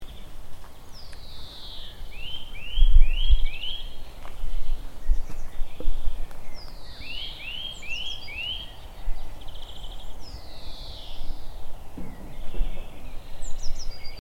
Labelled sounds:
Eurasian Nuthatch (Sitta europaea)
- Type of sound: song
- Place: Göttingen ( Bovenden), Niedersachsen, Germany
- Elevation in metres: 200
- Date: 2018-04-08 19:30
- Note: Same individual as XC415747 but eight minutes later. in this case the individual was far with respect to the 1 and 2 cuts, recording distance prob 12 meters